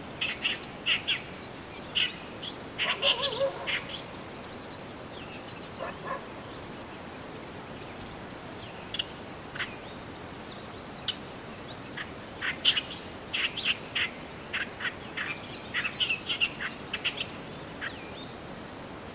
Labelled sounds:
Clamorous Reed Warbler (Acrocephalus stentoreus)
- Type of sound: song